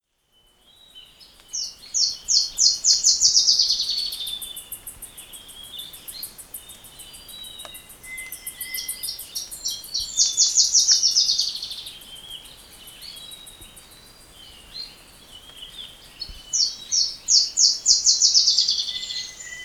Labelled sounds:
Black-crested Warbler (Myiothlypis nigrocristata)
- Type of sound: song
- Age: adult
- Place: Mindo, Pichincha, Ecuador
- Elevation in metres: 2050
- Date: 2020-02-20 10:00